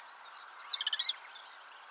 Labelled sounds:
Northern Wheatear (Oenanthe oenanthe)
- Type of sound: song
- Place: Main-Taunus-Kreis (near Flörsheim am Main), Darmstadt, Hessen, Germany
- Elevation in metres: 120
- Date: 2021-05-08 06:00